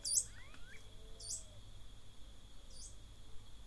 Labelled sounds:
Planalto Hermit (Phaethornis pretrei)
- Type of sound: song
- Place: Botucatu, São Paulo, Brazil
- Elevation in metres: 850
- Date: 2018-06-06 10:30